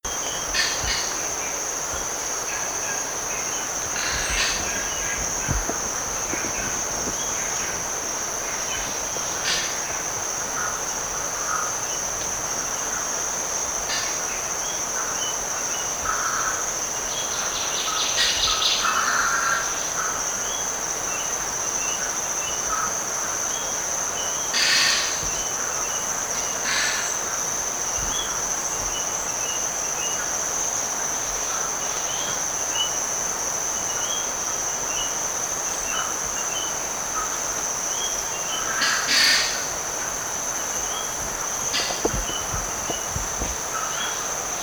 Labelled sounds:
Crested Guineafowl (Guttera pucherani)
- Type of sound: call, song
- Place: Lulalo-camp_Nyumbanitu, Tanzania
- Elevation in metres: 1440
- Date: 2003-01-06
- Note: Rather scared species - possible due to hunting pressure - so recorded from a distance - hiding behind trees and boulders. In forest not outside (can also be heard from the background forest species)